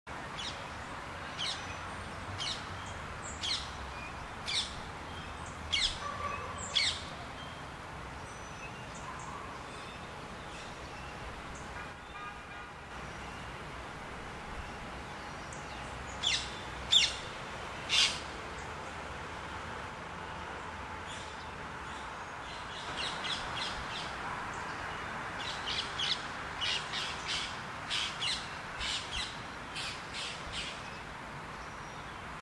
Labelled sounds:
Rose-ringed Parakeet (Psittacula krameri)
- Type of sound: flight call
- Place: parque celestino mutis, sevilla, andalucía, Spain
- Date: 2015-10-25